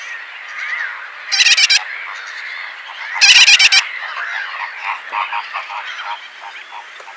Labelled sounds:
Gull-billed Tern (Gelochelidon nilotica)
- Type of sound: flight call
- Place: Lansargues, Hérault, Occitanie, France
- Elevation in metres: 0
- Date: 2017-05-26 09:00